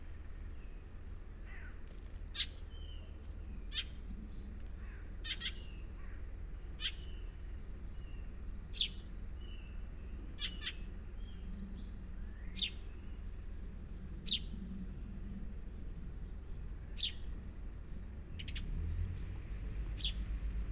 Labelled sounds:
Eurasian Tree Sparrow (Passer montanus)
- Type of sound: call
- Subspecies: montanus
- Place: Ryedale District (near Helperthorpe), North Yorkshire, England, United Kingdom
- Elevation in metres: 80
- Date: 2019-01-09 07:53